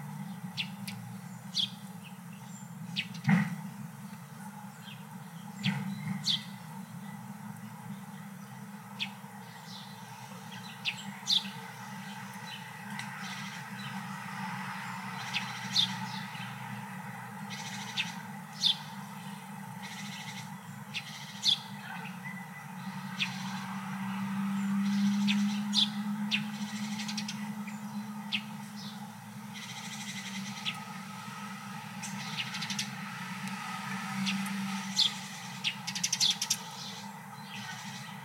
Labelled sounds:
Eurasian Tree Sparrow (Passer montanus)